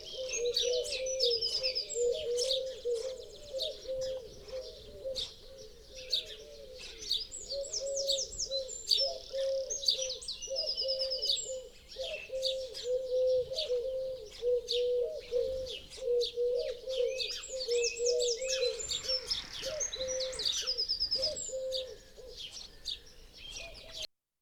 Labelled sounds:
Eurasian Tree Sparrow (Passer montanus)
- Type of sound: call